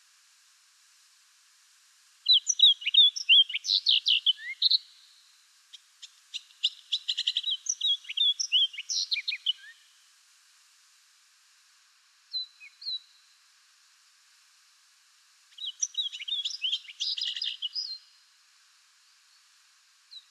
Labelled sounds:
Orchard Oriole (Icterus spurius)